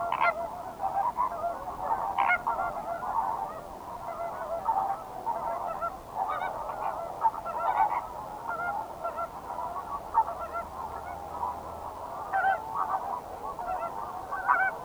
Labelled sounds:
Greater Flamingo (Phoenicopterus roseus)
- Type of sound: call